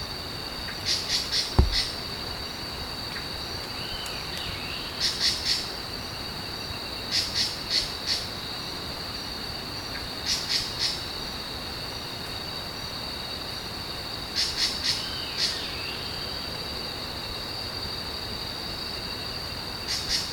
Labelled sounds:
Pale-breasted Thrush (Turdus leucomelas)